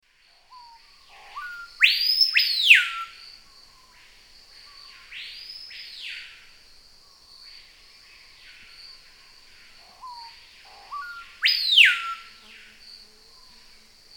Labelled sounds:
Screaming Piha (Lipaugus vociferans)
- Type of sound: song
- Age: adult
- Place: FLONA de Carajás, Brazil
- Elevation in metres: 700
- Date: 2022-06-25 09:43